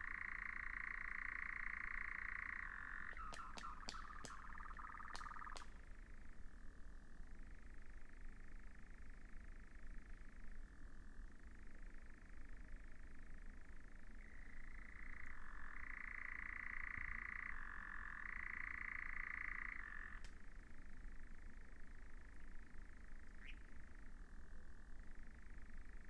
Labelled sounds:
European Nightjar (Caprimulgus europaeus)